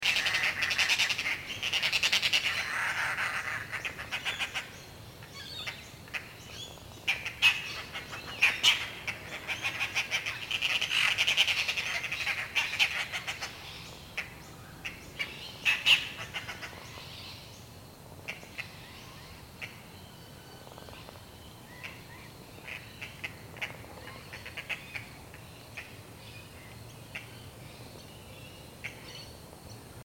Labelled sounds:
Oriental Dollarbird (Eurystomus orientalis)
- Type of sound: song
- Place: Murrays Beach, City of Lake Macquarie, New South Wales, Australia
- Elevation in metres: 70
- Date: 2021-12-20 08:00
- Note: Several birds calling together